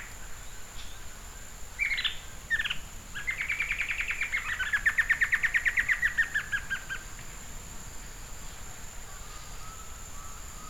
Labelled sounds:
Large-billed Antwren (Herpsilochmus longirostris)
- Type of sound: song